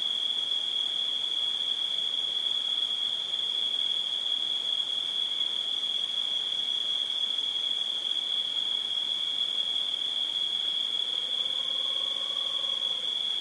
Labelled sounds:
West Peruvian Screech Owl (Megascops roboratus)
- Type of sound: song